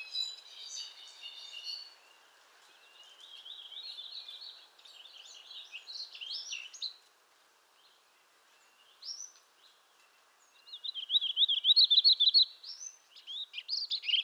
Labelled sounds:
Painted Whitestart (Myioborus pictus)
- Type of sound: song